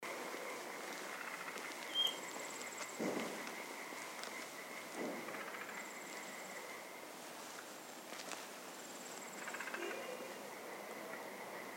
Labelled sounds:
Little Rock Thrush (Monticola rufocinereus)
- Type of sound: call, song
- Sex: male
- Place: Tanomah, Aseer Province, Saudi Arabia
- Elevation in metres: 2300
- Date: 2014-01-24 18:30
- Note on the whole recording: Male singing and calling at dusk, with quite some noise from people, cars, frogs and crickets